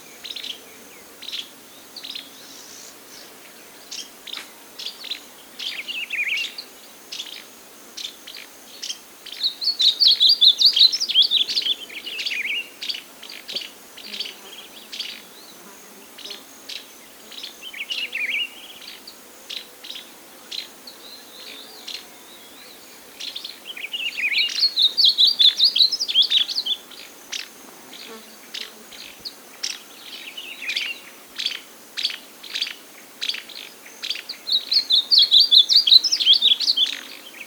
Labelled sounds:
Ultramarine Grosbeak (Cyanoloxia brissonii)
- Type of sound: song